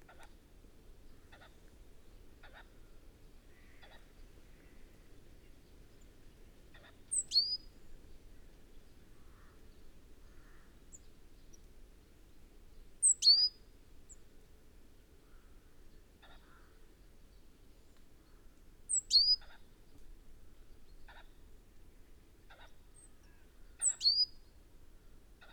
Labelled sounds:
Great Tit (Parus major)
- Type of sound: call